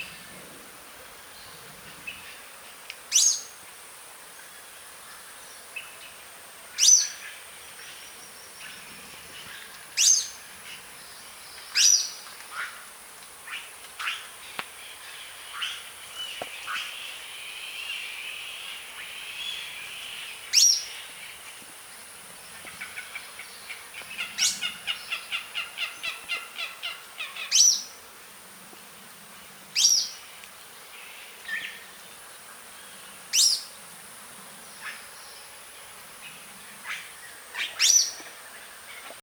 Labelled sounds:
Social Flycatcher (Myiozetetes similis)
- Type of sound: call